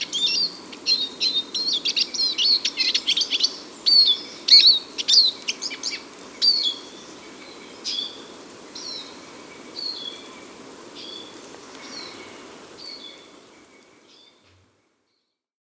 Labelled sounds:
Eurasian Siskin (Spinus spinus)